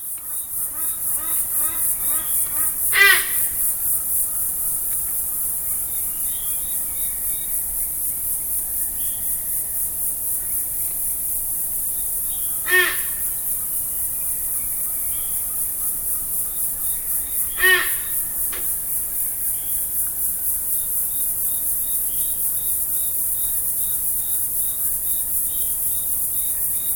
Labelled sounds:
Black-and-white-casqued Hornbill (Bycanistes subcylindricus)
- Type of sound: call
- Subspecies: subquadratus
- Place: Uganda Mabira Forest Reserve (The Rain Forest Lodge), Buikwe district, Uganda
- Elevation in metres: 1300
- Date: 2013-06-15 18:30